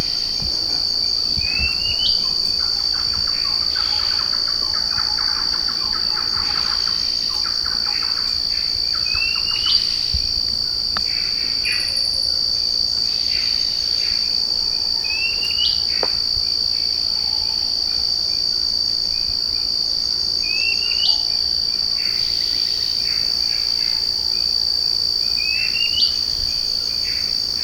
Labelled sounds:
Peruvian Tyrannulet (Zimmerius viridiflavus)
- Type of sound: song
- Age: adult
- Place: Plataforma, San Martin, Peru
- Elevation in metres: 1600
- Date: 2022-11-09 07:00